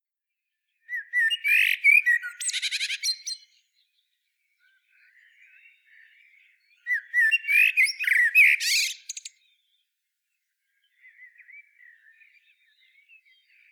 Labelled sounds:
Common Blackbird (Turdus merula)
- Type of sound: song
- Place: Essen-Werden, Ruhrgebiet, Nordrhein-Westfalen, Germany
- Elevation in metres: 90
- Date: 2016-06-12 04:19